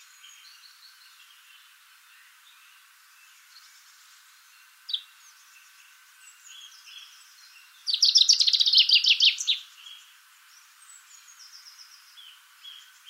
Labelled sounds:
Common Chaffinch (Fringilla coelebs)
- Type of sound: song